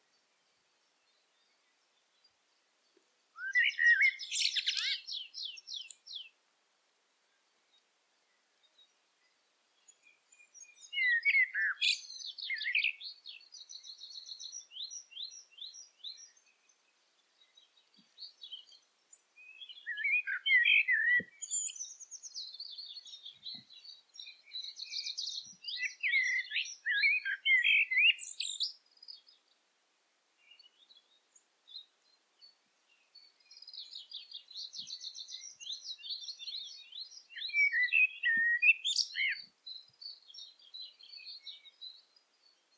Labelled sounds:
Common Blackbird (Turdus merula)
- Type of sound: song
- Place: Gmina Łabowa (near Barnowiec), Nowy Sącz County, Lesser Poland Voivodeship, Poland
- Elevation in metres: 850
- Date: 2022-06-04 13:00